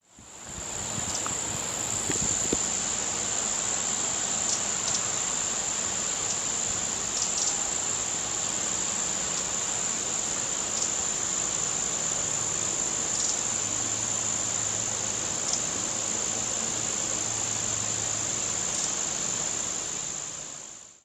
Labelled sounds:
Winter Wren (Troglodytes hiemalis)
- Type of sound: alarm call
- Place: Banbury-Mopac Trail, Franconia Township, Montgomery County, Pennsylvania, United States
- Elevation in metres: 80
- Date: 2017-11-02 13:22
- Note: "rattle" alarm call